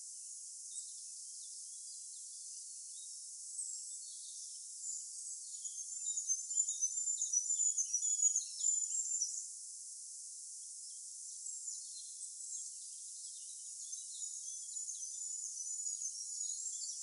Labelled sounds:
Goldcrest (Regulus regulus)
- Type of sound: song